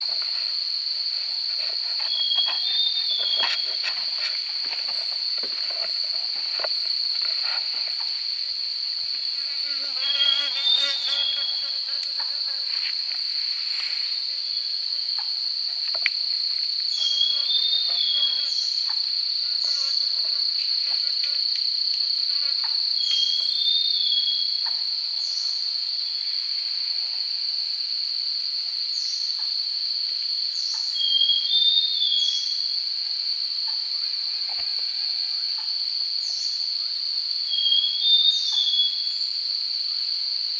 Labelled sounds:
Spot-necked Babbler (Stachyris strialata)
- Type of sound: song
- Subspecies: swinhoei
- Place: Jianfengling, Hainan, China
- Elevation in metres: 950
- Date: 2018-12-02 16:00